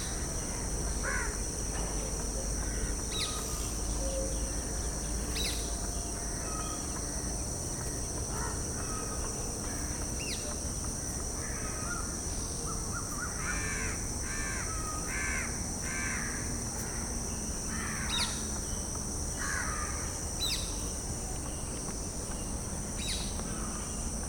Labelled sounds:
Rose-ringed Parakeet (Psittacula krameri)